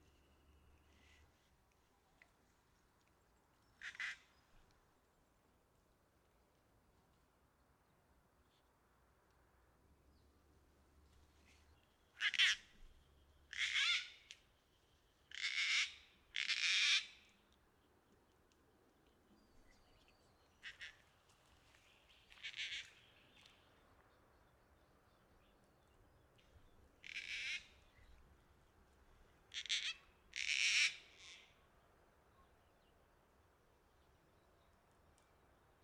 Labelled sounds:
Gang-gang Cockatoo (Callocephalon fimbriatum)
- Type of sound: call